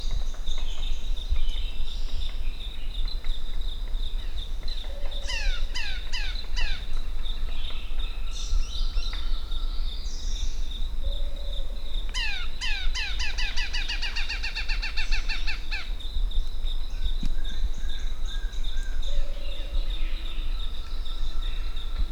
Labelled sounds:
Grey-hooded Flycatcher (Mionectes rufiventris)
- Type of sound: song
- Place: Bandeira, Minas Gerais, Brazil
- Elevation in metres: 400
- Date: 2016-09-19 08:00